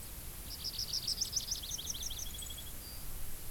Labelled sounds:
Ochre-breasted Pipit (Anthus nattereri)
- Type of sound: song
- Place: Parque Nacional Serra da Canastra, São Roque de Minas, MG, Brazil
- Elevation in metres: 1100
- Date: 2016-12-21 05:00
- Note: Recorder: Songmeter SM2+ Microphone: SMX-II Amplified by factor 8.0 with Raven Pro 1.6 software. Data used in the recorder's undergraduate thesis. Universidade Federal do Rio Grande do Norte, Brazil. Part of the sound collection of the Laboratory of Bioacoustics (LaB), UFRN, Brazil